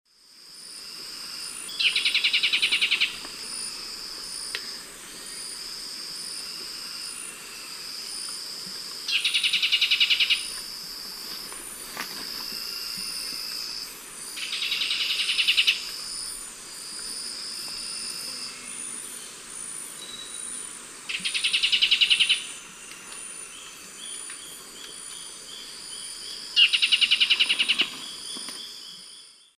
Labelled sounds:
Tawny-faced Gnatwren (Microbates cinereiventris)
- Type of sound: alarm call
- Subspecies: hormotus
- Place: Sucumbíos: 'Sacha Lodge', n bank Río Napo, Ecuador
- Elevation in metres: 220